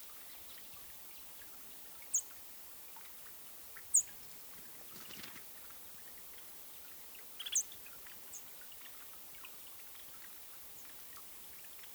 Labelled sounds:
American Tree Sparrow (Spizelloides arborea)
- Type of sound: call